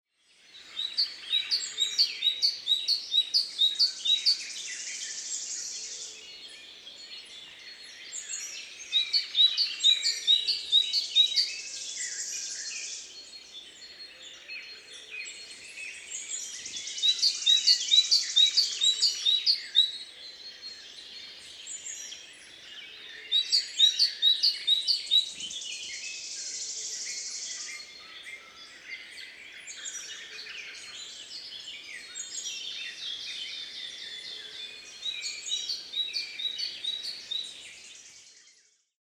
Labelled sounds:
Great Tit (Parus major)
- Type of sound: song
- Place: Dol's'k, Lyubeshivs'kyi district, Volyn Oblast, Ukraine
- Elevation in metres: 140
- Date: 2023-05-17 06:50